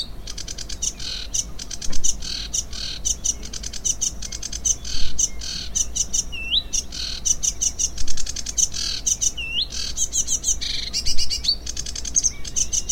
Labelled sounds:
Sedge Warbler (Acrocephalus schoenobaenus)
- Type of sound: song